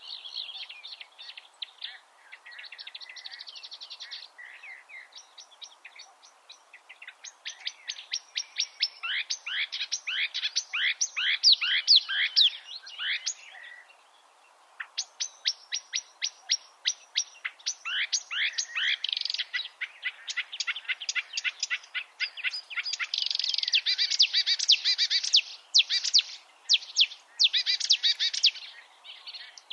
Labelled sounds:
Marsh Warbler (Acrocephalus palustris)
- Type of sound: song